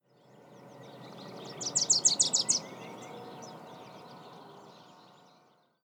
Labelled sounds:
Wilson's Warbler (Cardellina pusilla)
- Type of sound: song
- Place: Santa Barbara, California, Inspiration Point Trail, United States
- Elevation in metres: 300
- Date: 2018-04-23 08:13